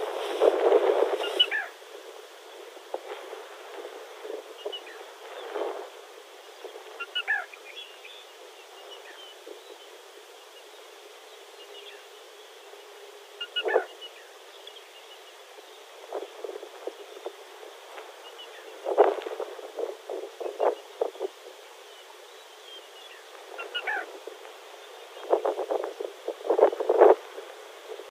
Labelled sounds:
Black Rail (Laterallus jamaicensis)
- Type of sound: call